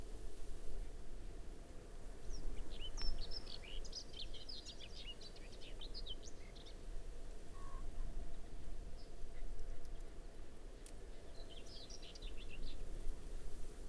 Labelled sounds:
Common Whitethroat (Curruca communis)
- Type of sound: song
- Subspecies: communis
- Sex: male
- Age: adult
- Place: Ryedale District, (near Helperthorpe), North Yorkshire, England, United Kingdom
- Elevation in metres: 80
- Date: 2020-07-29 06:06